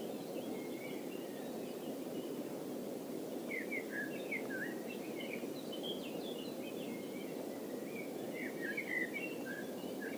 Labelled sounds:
Common Blackbird (Turdus merula)
- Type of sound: song